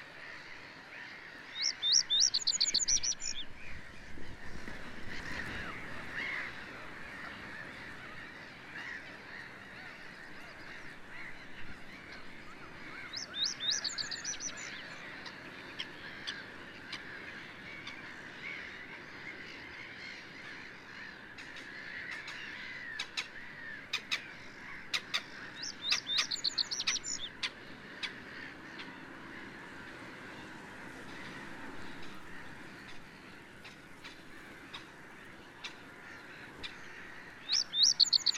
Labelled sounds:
Common Reed Bunting (Emberiza schoeniclus)
- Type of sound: song